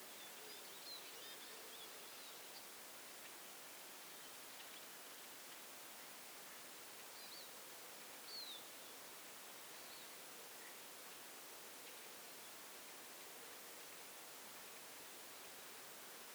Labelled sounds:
Eurasian Siskin (Spinus spinus)